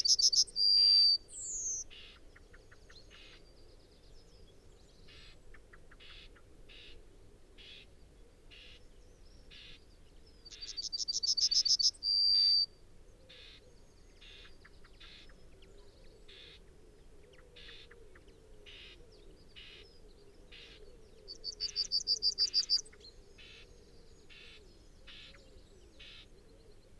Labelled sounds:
Yellowhammer (Emberiza citrinella)
- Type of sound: song